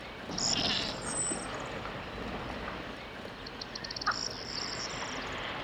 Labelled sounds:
Squacco Heron (Ardeola ralloides)
- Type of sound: flight call, interaction calls
- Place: Rogliano, Haute-Corse, Corse, France
- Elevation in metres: 0
- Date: 2023-05-09 08:00